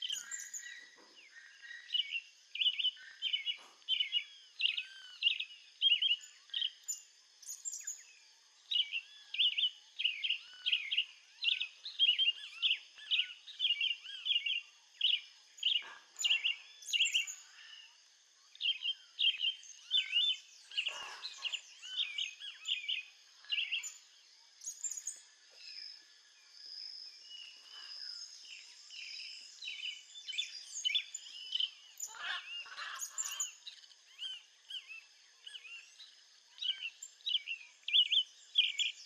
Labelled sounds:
Black-billed Thrush (Turdus ignobilis)
- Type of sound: song